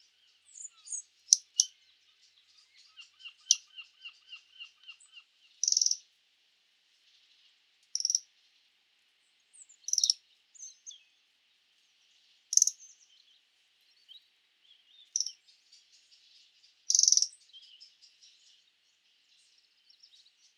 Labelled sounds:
Red-breasted Flycatcher (Ficedula parva)
- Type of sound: call